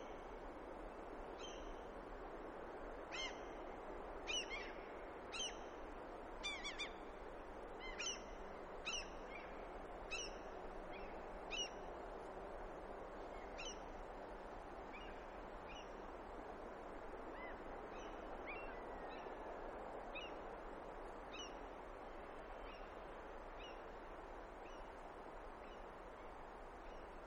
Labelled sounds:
Short-billed Gull (Larus brachyrhynchus)
- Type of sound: call